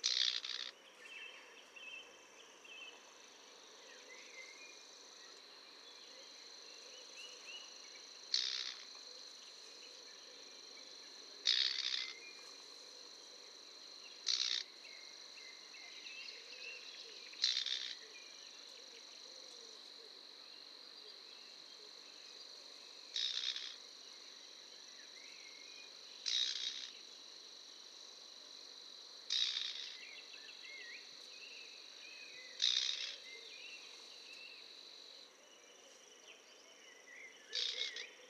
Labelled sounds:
Marsh Warbler (Acrocephalus palustris)